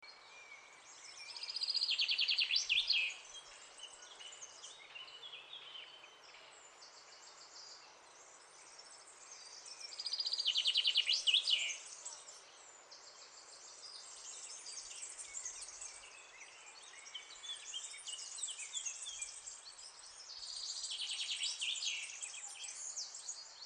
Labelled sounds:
Common Chaffinch (Fringilla coelebs)
- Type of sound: song
- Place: Monte de Santa Luzia, Viana do Castelo, Portugal
- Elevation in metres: 200
- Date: 2015-06-21 09:22